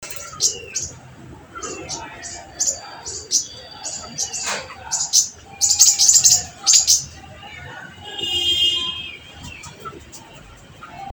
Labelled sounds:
Pacific Parrotlet (Forpus coelestis)
- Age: adult
- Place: Los Esteros (near Manta), Manta, Manabí, Ecuador
- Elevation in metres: 20
- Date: 2021-11-28 11:51